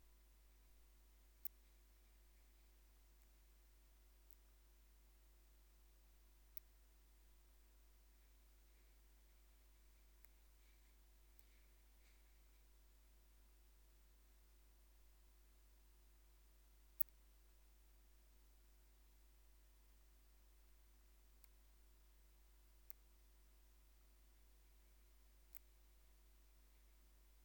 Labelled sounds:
Mediterranean Katydid (Phaneroptera nana)
- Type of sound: ? calling song
- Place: Baden-Württemberg, Heidelberg, 28 vii 2018, coll. Martina Heller, location:, Germany
- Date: 2018-07-31 18:16